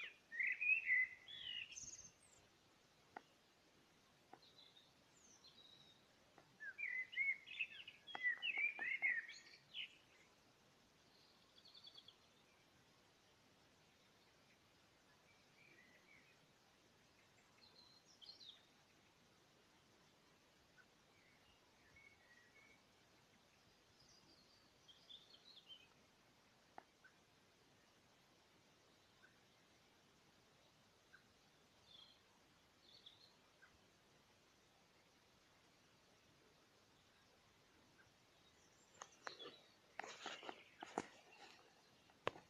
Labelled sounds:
Common Blackbird (Turdus merula)
- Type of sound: song